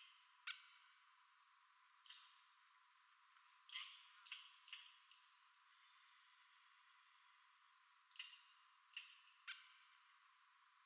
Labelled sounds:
Cooper's Hawk (Accipiter cooperii)